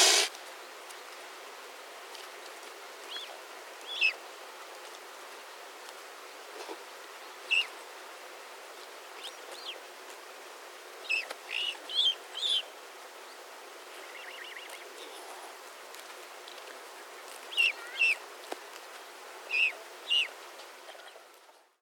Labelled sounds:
Mute Swan (Cygnus olor)